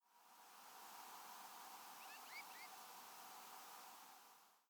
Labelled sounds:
Fieldfare (Turdus pilaris)
- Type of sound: nocturnal flight call
- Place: Panazol, Haute-Vienne, Nouvelle-Aquitaine, France
- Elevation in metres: 300
- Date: 2022-11-02 01:08